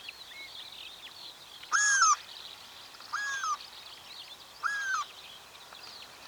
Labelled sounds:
Great Spotted Cuckoo (Clamator glandarius)
- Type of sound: call, song, clear calls
- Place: Campo de Belchite (near Codo), Zaragoza, Aragon, Spain
- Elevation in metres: 260
- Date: 2022-05-18 06:00